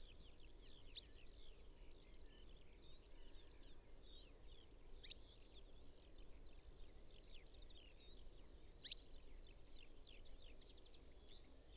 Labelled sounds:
Western Yellow Wagtail (Motacilla flava)